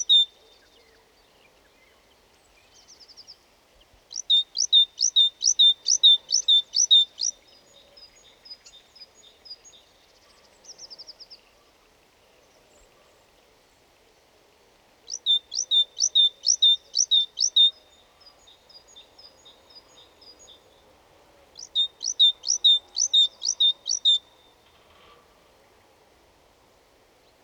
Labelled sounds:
Great Tit (Parus major)
- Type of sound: song